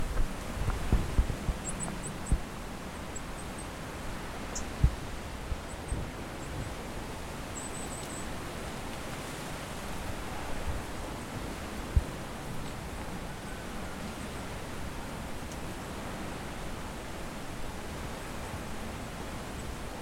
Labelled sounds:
Arctic Warbler (Phylloscopus borealis)
- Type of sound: call
- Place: Holy Island, Northumberland, England, United Kingdom
- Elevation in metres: 10
- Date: 2023-10-11 10:30